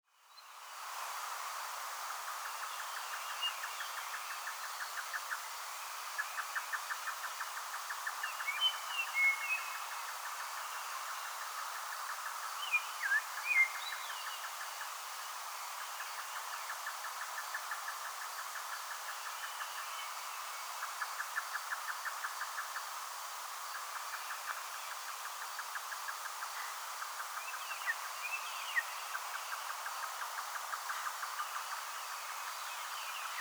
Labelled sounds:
Grey Nightjar (Caprimulgus jotaka)
- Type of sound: song
- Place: Heilongtan Park, Lijiang, Yunnan, China
- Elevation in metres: 2400
- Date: 2021-07-10 07:00